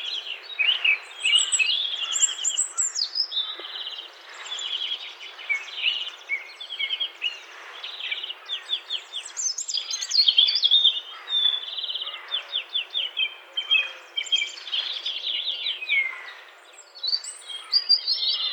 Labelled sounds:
Song Thrush (Turdus philomelos)
- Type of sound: song